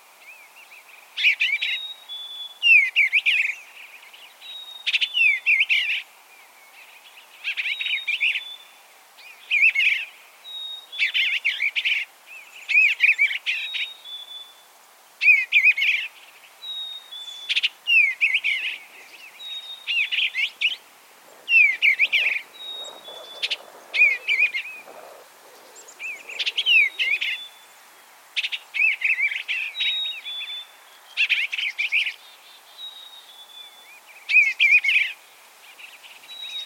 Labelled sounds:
Eastern Bluebird (Sialia sialis)
- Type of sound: song